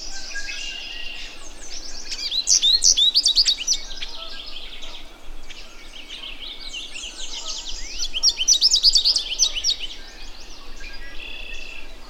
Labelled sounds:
American Goldfinch (Spinus tristis)
- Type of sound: song